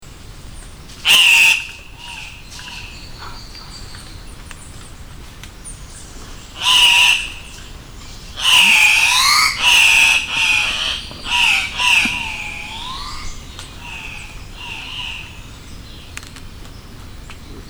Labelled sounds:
Andean Cock-of-the-rock (Rupicola peruvianus)
- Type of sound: lekking
- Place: Ecuador Baños, Tungurahua, Ecuador
- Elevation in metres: 1800
- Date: 2008-10-26 7:00